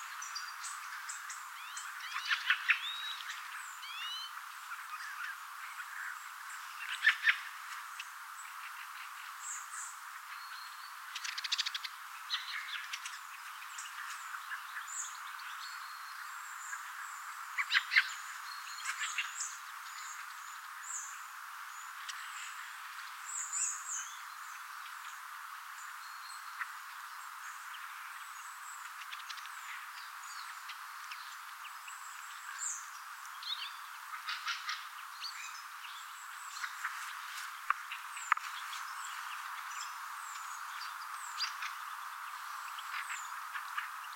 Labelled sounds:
Fieldfare (Turdus pilaris)